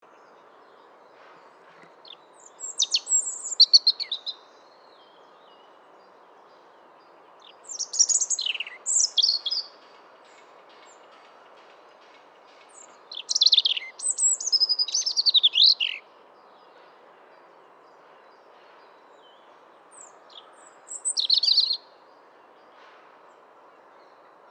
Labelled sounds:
European Robin (Erithacus rubecula)
- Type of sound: song
- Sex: male
- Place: Paris, Arrondissement de Paris, Île-de-France, France
- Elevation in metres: 50
- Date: 2020-03-07 09:00